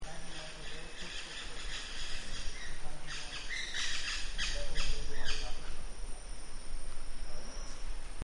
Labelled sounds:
Crimson-bellied Parakeet (Pyrrhura perlata)
- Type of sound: call
- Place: Brazil Cristalino Jungle Lodge, MT, Brazil
- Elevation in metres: 260
- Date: 2011-09-25 10:10